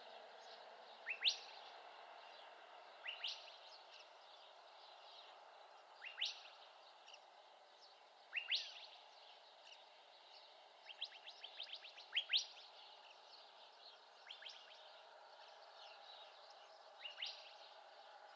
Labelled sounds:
Curve-billed Thrasher (Toxostoma curvirostre)
- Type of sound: call